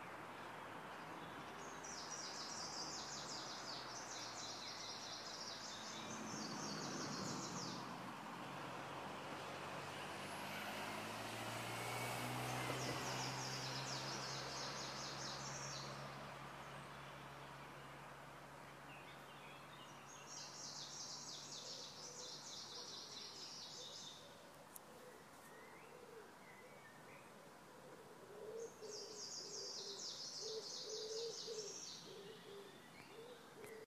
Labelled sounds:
Greenish Warbler (Phylloscopus trochiloides)
- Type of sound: song